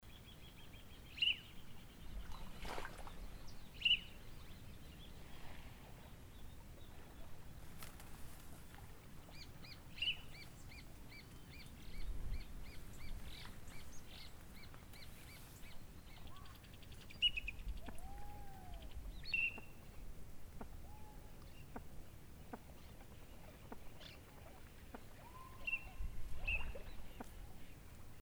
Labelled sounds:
Yellow-billed Teal (Anas flavirostris)
- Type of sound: call
- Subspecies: flavirostris
- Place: Establecimiento Sumalao, Rincon del Gato y Arroyo San Antonio, Gualeguaychu, Entre Rios, Argentina
- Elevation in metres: 20
- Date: 2011-05-04 09:00